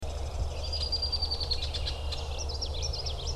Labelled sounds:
Red-winged Blackbird (Agelaius phoeniceus)
- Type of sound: call
- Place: Wood Buffalo (near Fort McMurray), Division No. 16, Alberta, Canada
- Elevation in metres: 260
- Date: 2011-06-02 06:00